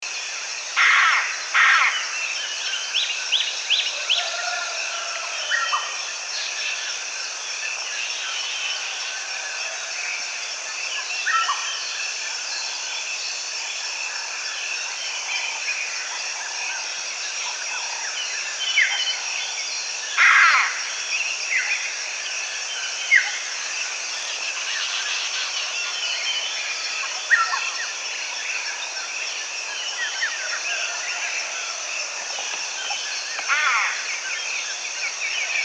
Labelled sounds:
Broad-billed Roller (Eurystomus glaucurus)
- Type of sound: call
- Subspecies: suahelicus
- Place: Malawi - Vwaza Marsh NP, north entrance, nr Rumphi, Northern Region, Malawi
- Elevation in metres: 1200
- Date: 2015-11-30 06:06